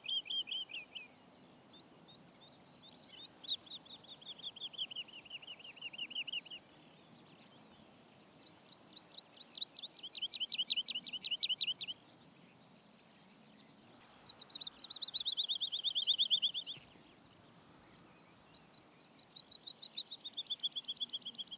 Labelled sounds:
Woodlark (Lullula arborea)
- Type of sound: song